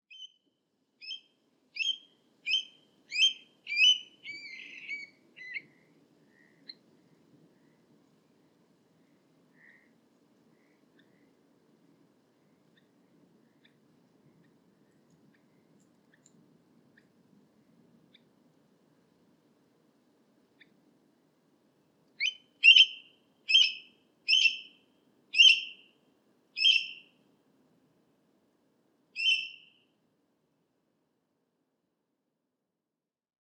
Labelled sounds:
Eurasian Stone-curlew (Burhinus oedicnemus)
- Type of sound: call, song
- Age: adult
- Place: Lusignac, Les Roussies ouest, France
- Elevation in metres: 80
- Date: 2024-03-22 23:02